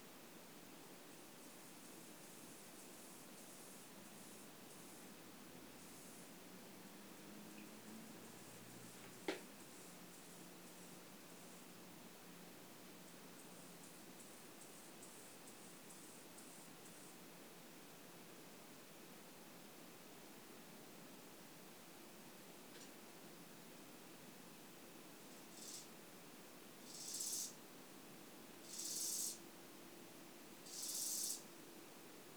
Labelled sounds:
Eisentraut's Bow-winged Grasshopper (Chorthippus eisentrauti)
- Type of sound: calling song